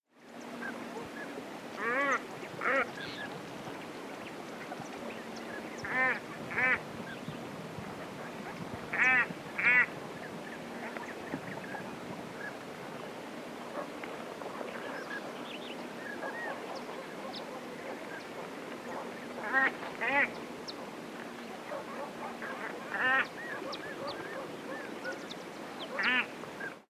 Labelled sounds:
Puna Ibis (Plegadis ridgwayi)
- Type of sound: call
- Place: Junin Lake, Junín, Peru
- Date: 2008-08-01 07:00
- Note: ID certainty 100%. (Archiv. tape 535 side A track 29 seq. A)